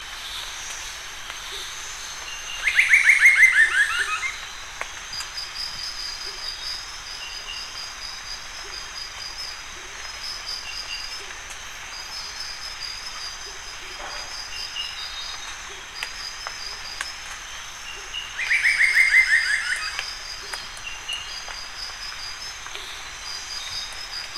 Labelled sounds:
Amazonian Barred Woodcreeper (Dendrocolaptes certhia)
- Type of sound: song
- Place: Gareno Lodge, Napo, Ecuador
- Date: 2006-02-17 06:30
- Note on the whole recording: ID certainty 100%. (Archiv. tape 192 side B track 11 seq. A)